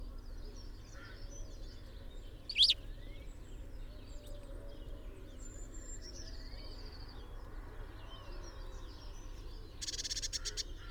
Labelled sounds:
Eurasian Blue Tit (Cyanistes caeruleus)
- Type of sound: call
- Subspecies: obscurus
- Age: adult
- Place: Ryedale District, (near Helperthorpe), North Yorkshire, England, United Kingdom
- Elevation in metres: 80
- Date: 2020-02-05 06:43
- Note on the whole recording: Blue tit call ... parabolic ... not filtered ... background noise ... tree sparrow then blue tit